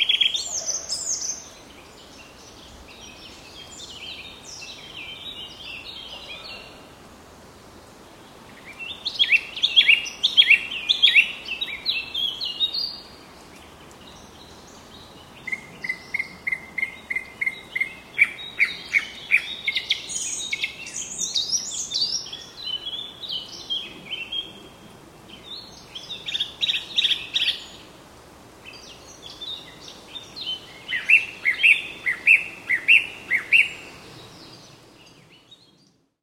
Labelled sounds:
Song Thrush (Turdus philomelos)
- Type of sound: song